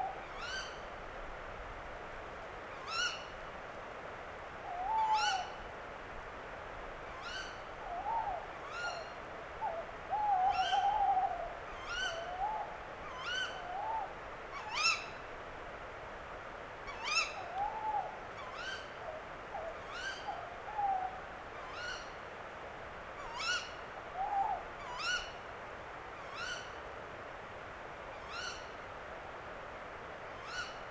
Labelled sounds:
Tawny Owl (Strix aluco)
- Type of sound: song